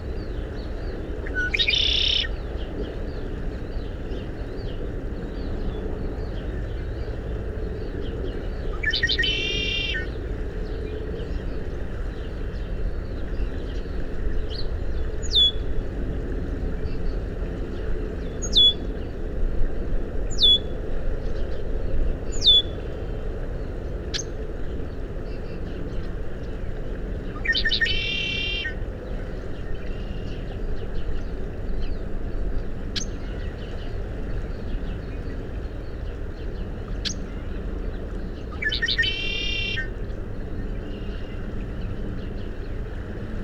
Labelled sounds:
Red-winged Blackbird (Agelaius phoeniceus)